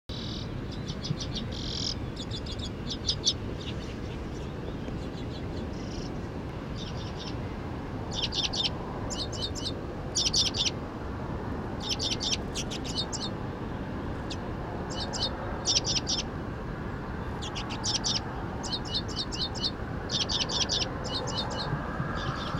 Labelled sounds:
Common Redpoll (Acanthis flammea)
- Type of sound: call, song
- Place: Tungnarettir, Iceland
- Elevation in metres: 80
- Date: 2015-05-26 09:30
- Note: High pass 500hz. Birch and conifer plantation